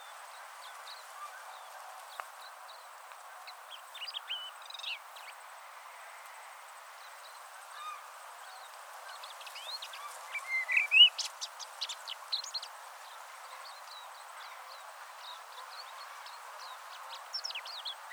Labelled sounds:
Silvereye (Zosterops lateralis)